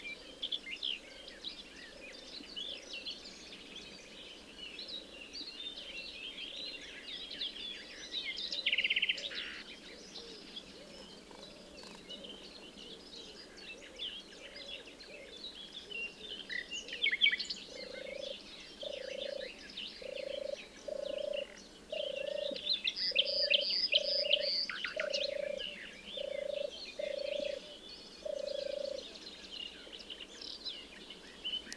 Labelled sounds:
European Turtle Dove (Streptopelia turtur)
- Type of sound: song